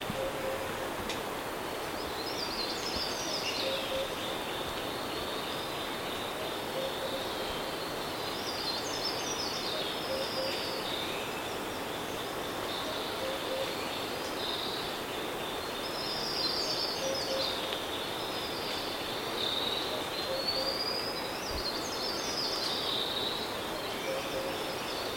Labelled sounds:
Sunda Cuckoo (Cuculus lepidus)
- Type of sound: song
- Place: Gede Pangrango National Park, West Java Province, Java, Indonesia
- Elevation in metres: 1700
- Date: 2015-03-01 07:00